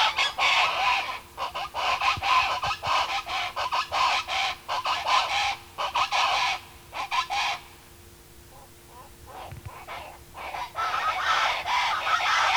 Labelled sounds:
Rufous-headed Chachalaca (Ortalis erythroptera)
- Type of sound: song